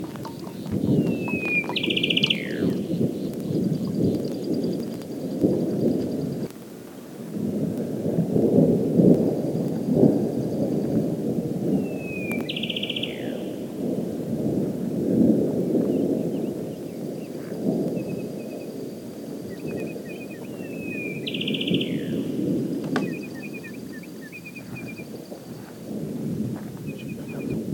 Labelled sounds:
African Rock Pipit (Anthus crenatus)
- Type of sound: song
- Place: Sandymountpark bergut, Fauresmith, Free State, South Africa
- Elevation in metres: 1500
- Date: 2017-12-07 06:30